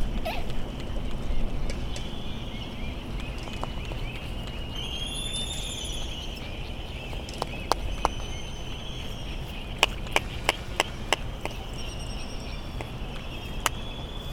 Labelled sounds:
Laysan Albatross (Phoebastria immutabilis)